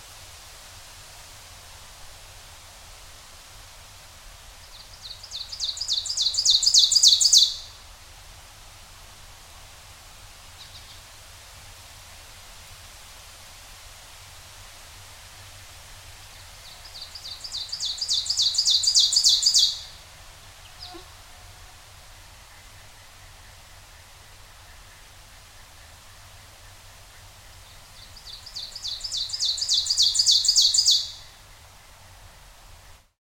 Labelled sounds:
Ovenbird (Seiurus aurocapilla)
- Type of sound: song